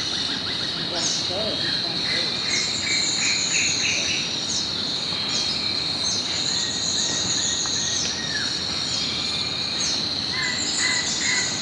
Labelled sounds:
Amazonian Umbrellabird (Cephalopterus ornatus)
- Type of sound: song